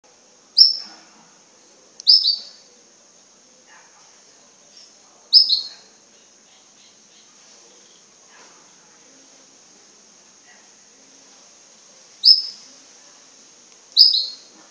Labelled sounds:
Tropical Kingbird (Tyrannus melancholicus)
- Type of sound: call
- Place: Col. Santa Monica, San Pedro Sula, Cortés, Honduras
- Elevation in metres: 80
- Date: 2015-02-04 18:00